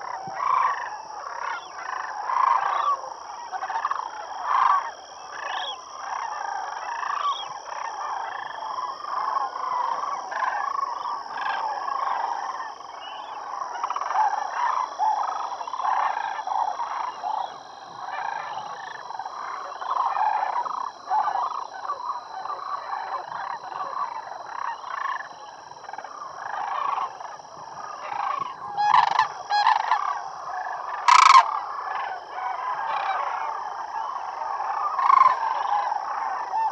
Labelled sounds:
Sandhill Crane (Antigone canadensis)
- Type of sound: call